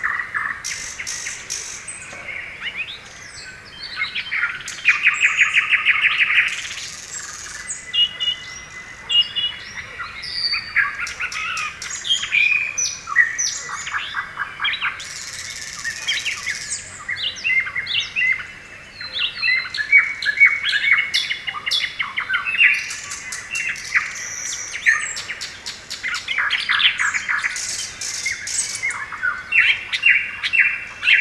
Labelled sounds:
Thrush Nightingale (Luscinia luscinia)
- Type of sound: song